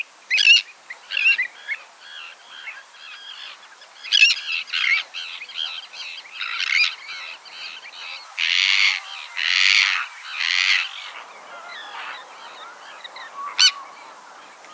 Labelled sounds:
Sandwich Tern (Thalasseus sandvicensis)
- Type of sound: call, flight call
- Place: Hyères, Var, Provence-Alpes-Côte d'Azur, France
- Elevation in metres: 0
- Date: 2017-06-18 20:00